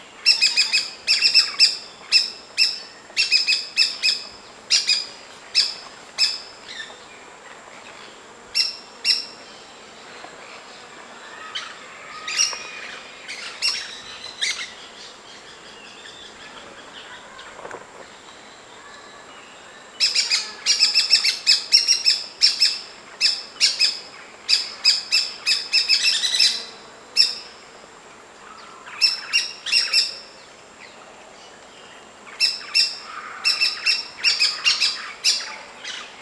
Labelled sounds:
Pfrimer's Parakeet (Pyrrhura pfrimeri)
- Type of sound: call
- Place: São Domingos, state of Goiás, Brazil
- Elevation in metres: 650
- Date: 2010-07-11 10:50